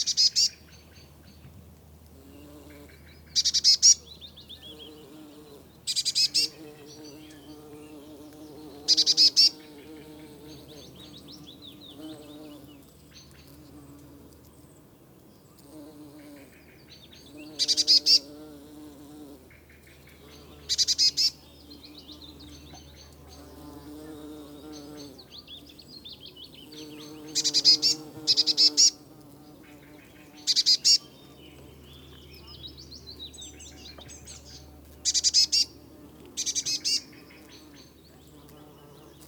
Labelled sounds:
Eurasian Blue Tit (Cyanistes caeruleus)
- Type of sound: song